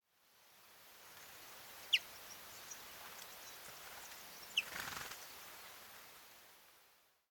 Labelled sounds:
Common Chaffinch (Fringilla coelebs)
- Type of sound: flight call
- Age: adult
- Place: Valle del Guadiato (near Villaviciosa de Córdoba), Córdoba, Andalucía, Spain
- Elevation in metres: 320
- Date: 2023-12-22
- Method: in the hand